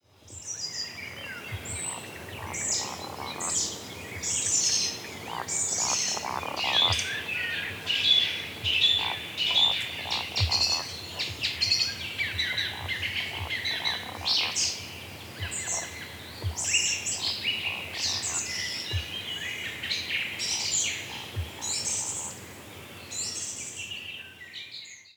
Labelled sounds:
Eurasian Woodcock (Scolopax rusticola)
- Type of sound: song
- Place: Naturpark Stromberg-Heuchelberg, Baden-Württemberg, Germany
- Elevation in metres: 300
- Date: 2020-05-21 21:21